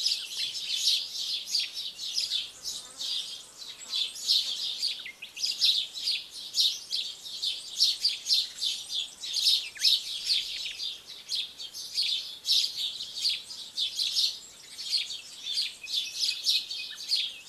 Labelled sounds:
House Sparrow (Passer domesticus)